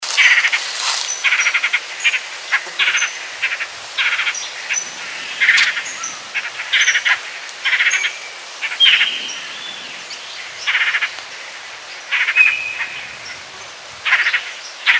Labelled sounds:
Chopi Blackbird (Gnorimopsar chopi)
- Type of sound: begging call, call
- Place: Rio Sucuriú, Três Lagoas, Mato Grosso do Sul, Brazil
- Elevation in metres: 280
- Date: 2019-12-01 10:51
- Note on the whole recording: DCB 796-1a, hatchlings about 30 days old being feed by adults